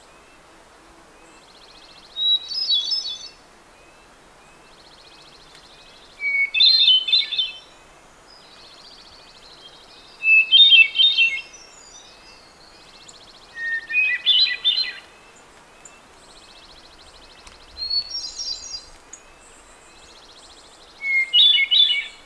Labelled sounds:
Hermit Thrush (Catharus guttatus)
- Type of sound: song